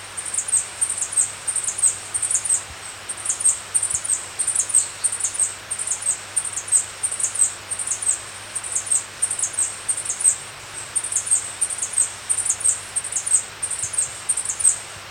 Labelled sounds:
Violet-headed Hummingbird (Klais guimeti)
- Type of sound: song